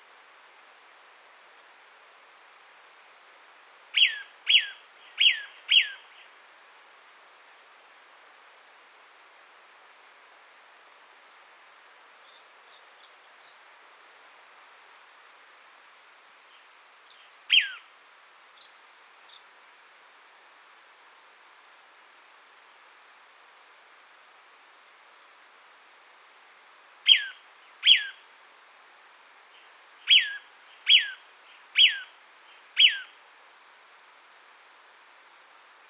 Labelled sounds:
Yungas Manakin (Chiroxiphia boliviana)